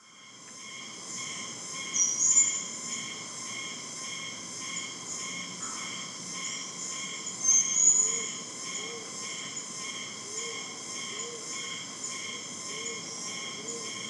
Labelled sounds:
Great Hanging Parrot (Loriculus stigmatus)
- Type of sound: call
- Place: Sulawesi: Tangkoko lowlands, Indonesia
- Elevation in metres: 30
- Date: 2018-05-02 09:30